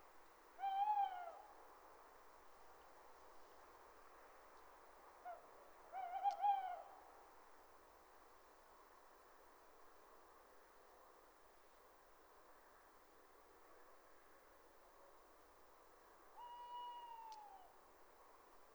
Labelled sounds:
Tawny Owl (Strix aluco)